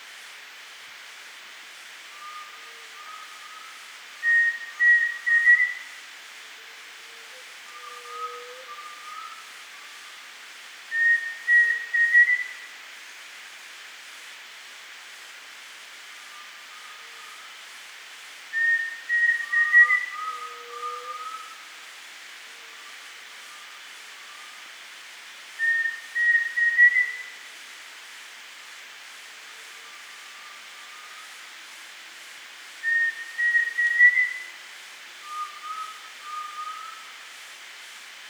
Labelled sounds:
Pheasant Cuckoo (Dromococcyx phasianellus)
- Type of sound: song